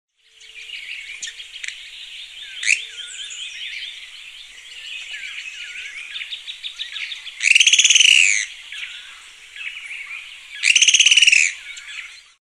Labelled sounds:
Pale-eyed Pygmy Tyrant (Atalotriccus pilaris)
- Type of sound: call, song
- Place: Canoabo area, Carabobo 200 -, Venezuela
- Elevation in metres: 300
- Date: 1997-03-16 10:00